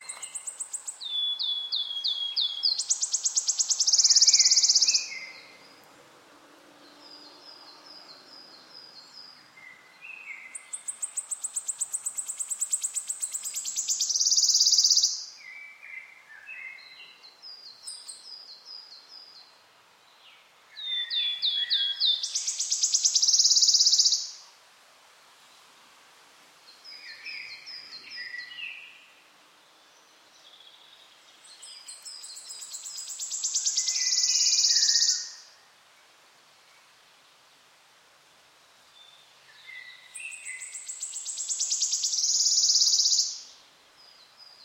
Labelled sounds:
Wood Warbler (Phylloscopus sibilatrix)
- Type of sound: song
- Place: Hochtaunuskreis (near Oberursel (Taunus)), Darmstadt, Hessen, Germany
- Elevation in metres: 500
- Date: 2015-05-23 16:00